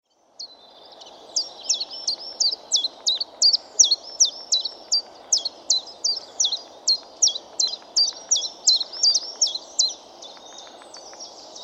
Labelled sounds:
Common Chiffchaff (Phylloscopus collybita)
- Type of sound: song
- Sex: male
- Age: adult
- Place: Sisalde, Ames, A Coruña, Galicia, Spain
- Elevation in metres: 30
- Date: 2023-01-28 10:30